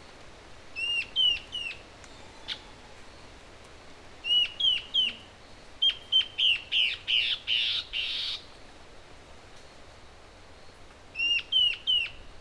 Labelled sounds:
Guianan Warbling Antbird (Hypocnemis cantator)
- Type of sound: song